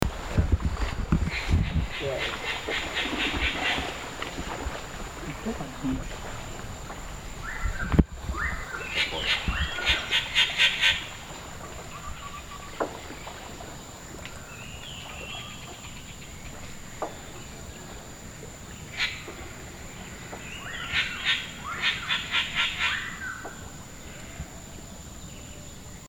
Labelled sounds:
Bornean Black Magpie (Platysmurus aterrimus)
- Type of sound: call
- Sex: female, male
- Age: adult
- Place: Kinabatangan District (near Kinabatangan), Bahagian Sandakan, Sabah, Malaysia
- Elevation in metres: 10
- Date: 2022-05-27 07:00